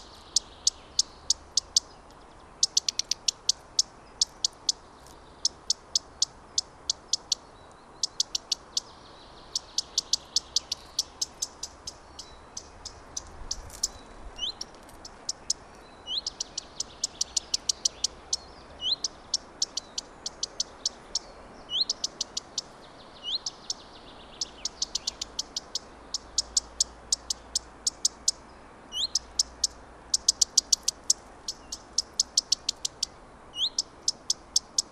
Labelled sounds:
Common Redstart (Phoenicurus phoenicurus)
- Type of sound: alarm call